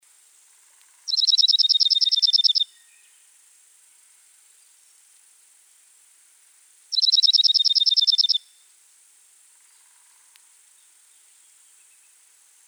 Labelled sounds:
Dark-eyed Junco (Junco hyemalis)
- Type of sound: song
- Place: Carman Valley, Sierra County, California, United States
- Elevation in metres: 1500
- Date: 2000-06-14 09:55
- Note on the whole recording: On top spire of tall conifer. Different individual from the one in XC381586